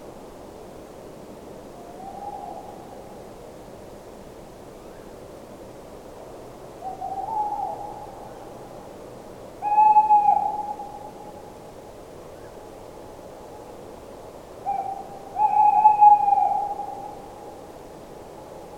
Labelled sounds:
Tawny Owl (Strix aluco)